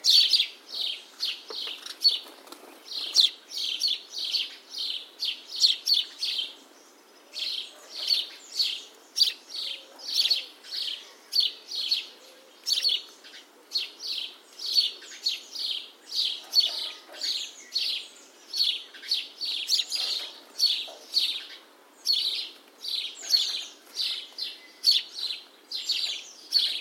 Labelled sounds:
House Sparrow (Passer domesticus)
- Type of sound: call, song
- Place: Haeska, Matsalu National Park, Estonia
- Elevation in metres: 10
- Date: 2016-06-25 10:15